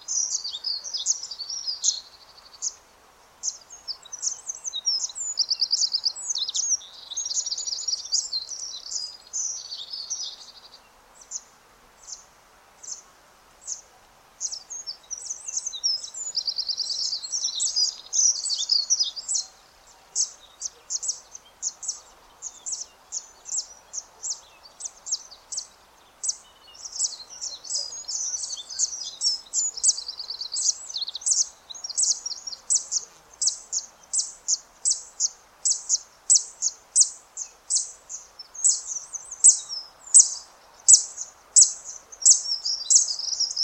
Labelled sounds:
Dunnock (Prunella modularis)
- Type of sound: song